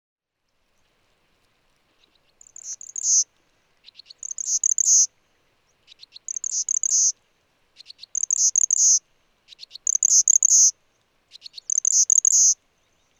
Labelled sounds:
West Himalayan Bush Warbler (Locustella kashmirensis)
- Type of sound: song
- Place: Tungnath, Chamoli, Uttarakhand, India
- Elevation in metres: 3400
- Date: 2019-07-10 15:00